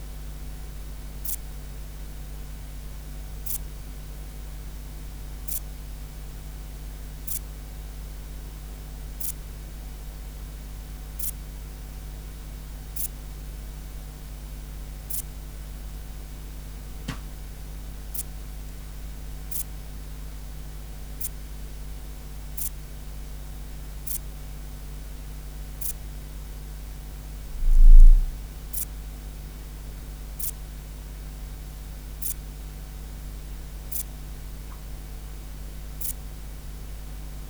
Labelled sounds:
Maquis Bush-cricket (Rhacocleis silvestrii)
- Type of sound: calling song